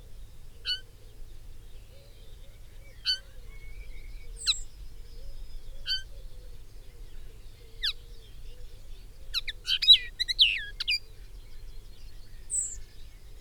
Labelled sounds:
Common Linnet (Linaria cannabina)